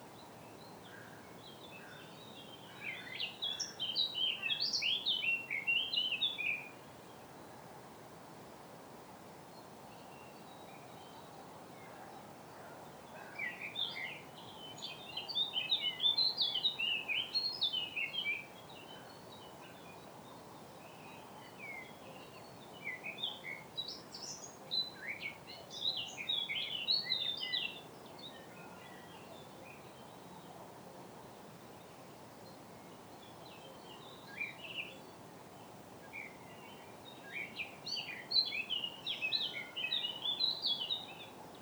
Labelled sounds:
Eurasian Blackcap (Sylvia atricapilla)
- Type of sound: song
- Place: Bobingen / Schwettinger -in Bayern, Germany
- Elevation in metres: 516
- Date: 2019-06-02 08:00